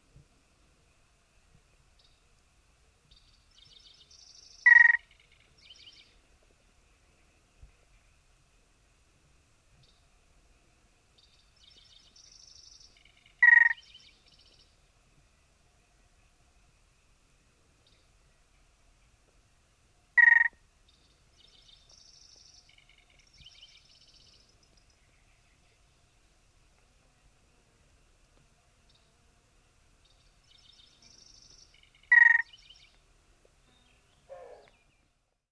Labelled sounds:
Swinhoe's Rail (Coturnicops exquisitus)
- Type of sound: song